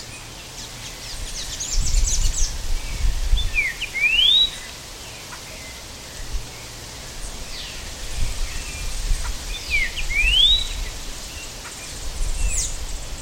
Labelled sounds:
Cinnamon-bellied Saltator (Saltator grandis)
- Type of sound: song